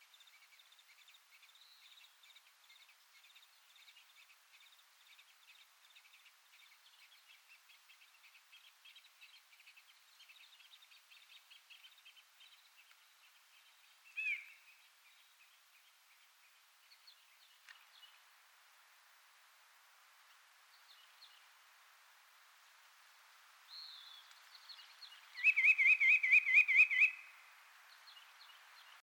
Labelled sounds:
White-breasted Nuthatch (Sitta carolinensis)